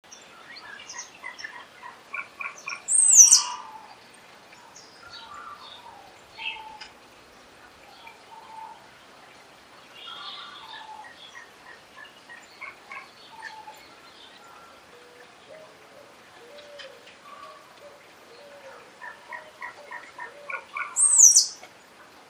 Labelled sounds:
Shiny Cowbird (Molothrus bonariensis)
- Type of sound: song
- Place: Santa Rita do Novo Destino, Goiás, Chácara Jayrson, Brazil
- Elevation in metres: 500
- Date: 2018-06-30 8:10